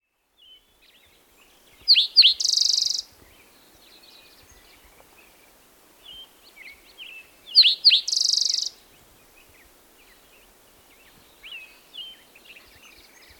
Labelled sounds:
Spotted Towhee (Pipilo maculatus)
- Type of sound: song
- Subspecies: montanus
- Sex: male
- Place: Reef Campground, Carr Canyon, Huachuca Mtns, Cochise County, Arizona, United States
- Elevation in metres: 2200
- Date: 2022-06-05 05:02
- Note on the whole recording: Singing from an exposed perch in manzanita chaparral. At 0:36 he switches from one song type to another